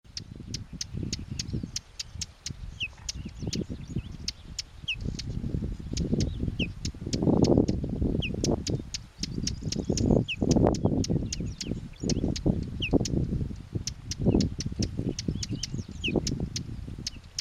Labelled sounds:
Whinchat (Saxicola rubetra)
- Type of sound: song
- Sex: male
- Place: Toky, Pidvolochys'kyi district, Ternopil's'ka oblast, Ukraine
- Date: 2015-06-06